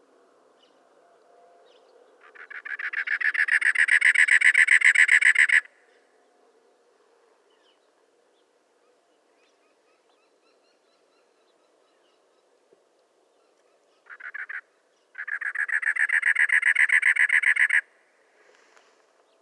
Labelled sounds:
Cactus Wren (Campylorhynchus brunneicapillus)